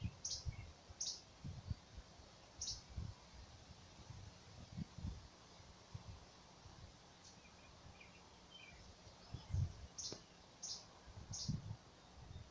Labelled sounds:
Least Flycatcher (Empidonax minimus)
- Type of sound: call, song
- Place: Saint-Bruno-de-Montarville, La Vallée-du-Richelieu, Québec, Canada
- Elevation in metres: 20
- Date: 2019-06-30 19:15